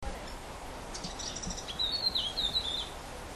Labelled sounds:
Little Yellow Flycatcher (Erythrocercus holochlorus)
- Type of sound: song
- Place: Diani, coastal province, Kenya
- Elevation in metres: 10
- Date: 2011-02-02 10:00